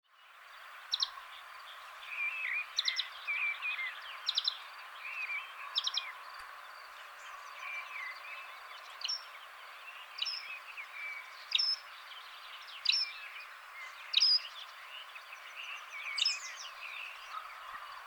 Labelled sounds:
Great Grey Shrike (Lanius excubitor)
- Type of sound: song
- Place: Gmina Chorzele (near Opaleniec), Przasnysz County, Masovian Voivodeship, Poland
- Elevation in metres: 130
- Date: 2014-05-19 07:00
- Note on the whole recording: Same bird XC178992 and XC178993